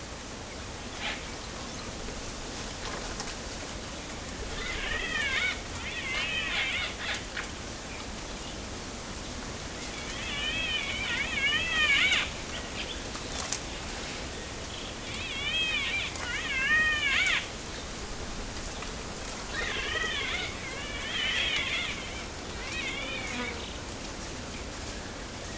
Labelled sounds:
Greater Blue-eared Starling (Lamprotornis chalybaeus)
- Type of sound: call
- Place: Kruger Park (near Kruger National Park), Mopani, Limpopo, South Africa
- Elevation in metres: 320
- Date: 2021-09-14 11:00
- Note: Diagnostic nasal call by the starling which was calling from a nearby bush in the campsite